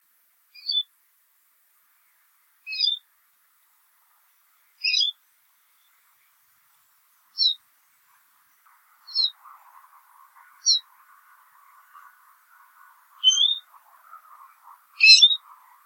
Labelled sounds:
Eurasian Siskin (Spinus spinus)
- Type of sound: flight call
- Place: Pehtsalo, Laitila, Southwest Finland, Finland
- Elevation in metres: 30
- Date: 2015-08-25 06:30